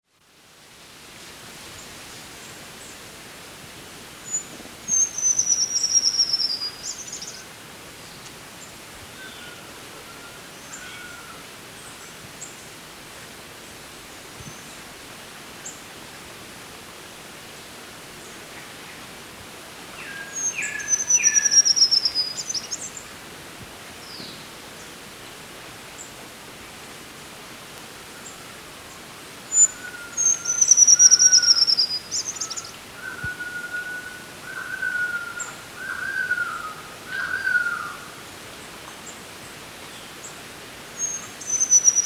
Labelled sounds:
Bluish Flowerpiercer (Diglossa caerulescens)
- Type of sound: song
- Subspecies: media
- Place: Napo: 'Cabañas San Isidro', 1-2 km SW Cosanga, Ecuador
- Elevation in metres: 2100
- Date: 2002-03-19 16:02